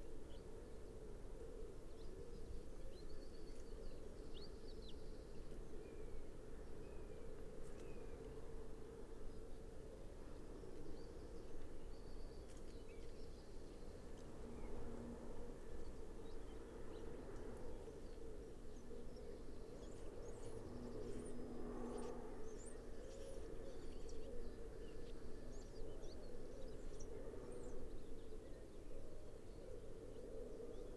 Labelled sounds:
Willow Warbler (Phylloscopus trochilus)